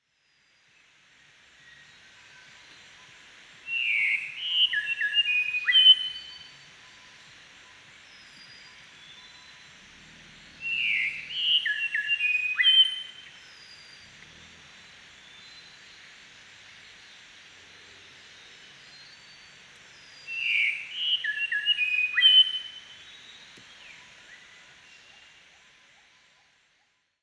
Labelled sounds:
Lesser Racket-tailed Drongo (Dicrurus remifer)
- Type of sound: song
- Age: adult
- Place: Gatehouse at top of old road, Fraser's Hill, Pahang, Malaysia
- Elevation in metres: 1200
- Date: 2022-06-17 07:40